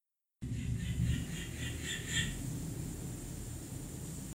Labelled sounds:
Bornean Black Magpie (Platysmurus aterrimus)
- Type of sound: call
- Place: Stapok area of Batu Kawa, Bahagian Kuching, Sarawak, Malaysia
- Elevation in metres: 20
- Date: 2019-01-24 07:17